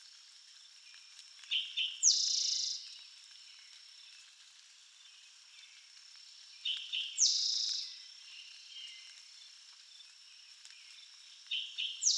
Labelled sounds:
Spotted Towhee (Pipilo maculatus)
- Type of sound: song